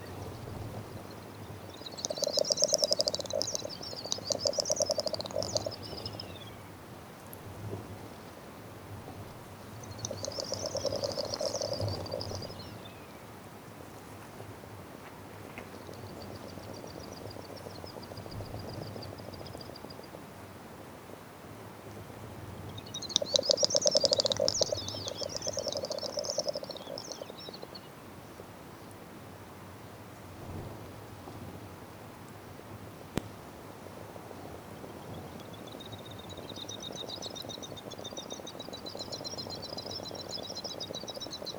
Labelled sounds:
Great Snipe (Gallinago media)
- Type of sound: song